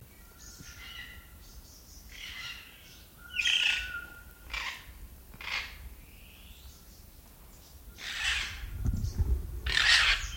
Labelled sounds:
New Zealand Kaka (Nestor meridionalis)
- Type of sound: call
- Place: Mangakino, Otorohanga District, Waikato, New Zealand
- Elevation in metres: 550
- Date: 2020-01-21 07:00